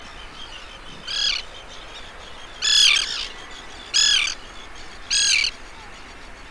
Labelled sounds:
Common Tern (Sterna hirundo)
- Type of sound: call
- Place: Zeebrugge, Belgium
- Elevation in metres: 0
- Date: 2001-08-10 14:00
- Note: ID certainty 100%. (Archiv. tape 110 side A track 7 seq. A)